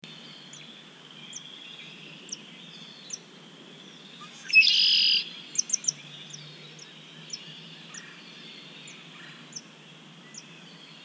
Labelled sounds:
Red-winged Blackbird (Agelaius phoeniceus)
- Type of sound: song, tsew
- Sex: male
- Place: Elsen's HIll, DuPage County, Illinois, United States
- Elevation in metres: 240
- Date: 2017-03-26 11:49